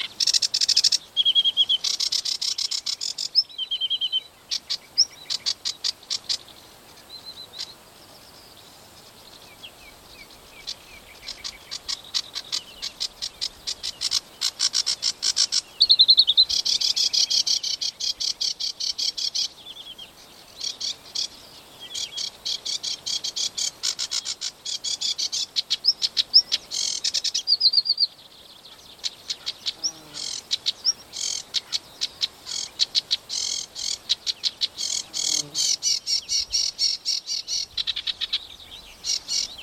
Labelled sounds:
Sedge Warbler (Acrocephalus schoenobaenus)
- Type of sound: song